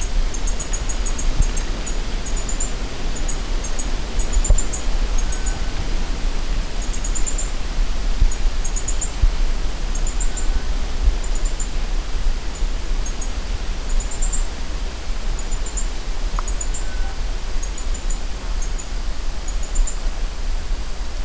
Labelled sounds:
Angolan Slaty Flycatcher (Melaenornis brunneus)
- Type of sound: call